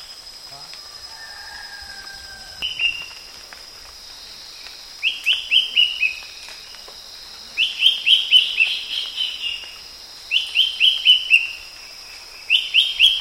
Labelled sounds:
Philippine Hawk-Cuckoo (Hierococcyx pectoralis)
- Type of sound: song